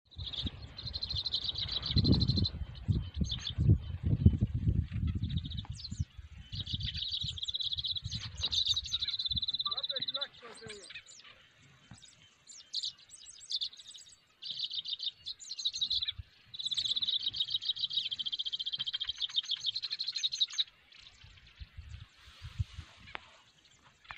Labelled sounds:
Chestnut Sparrow (Passer eminibey)
- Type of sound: call, song
- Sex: female, male
- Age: adult
- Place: Nanja dam, Monduli, Arusha Region, Tanzania
- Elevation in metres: 1400
- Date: 2021-04-01 14:01
- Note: birds near the nests